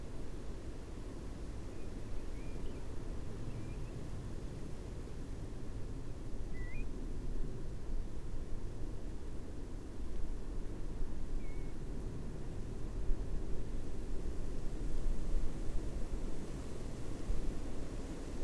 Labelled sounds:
European Golden Plover (Pluvialis apricaria)
- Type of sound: call, flight call
- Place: Ryedale District (near West Heslerton), North Yorkshire, England, United Kingdom
- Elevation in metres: 160
- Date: 2016-10-05 07:37